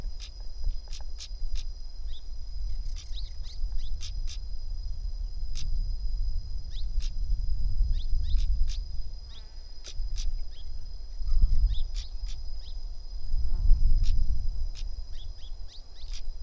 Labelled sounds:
African Stonechat (Saxicola torquatus)
- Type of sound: call
- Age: adult
- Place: Wild Fig Farm, Wild Fig Country Estate, South Africa
- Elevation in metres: 900
- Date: 2018-12-30 09:30